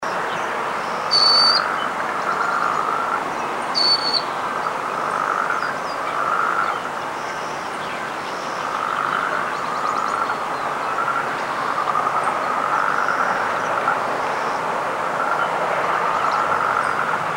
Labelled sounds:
Ecuadorian Rail (Rallus aequatorialis)
- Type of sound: call
- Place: Imbabura: Lago San Pablo, Ecuador
- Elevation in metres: 2700
- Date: 2014-12-26 09:30